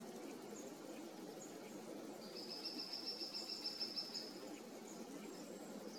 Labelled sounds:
Lesser Spotted Woodpecker (Dryobates minor)
- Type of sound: song
- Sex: male
- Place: Arsago Seprio, Province of Varese, Lombardy, Italy
- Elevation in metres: 300
- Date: 2022-10-03 17:00